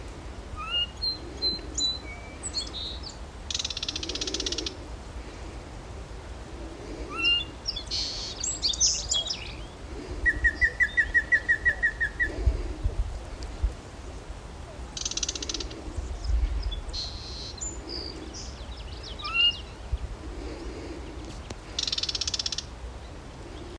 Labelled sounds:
Yellow-breasted Chat (Icteria virens)
- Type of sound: song
- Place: Arcata Marsh, Humboldt County, California, United States
- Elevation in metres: 0
- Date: 2021-06-08 10:10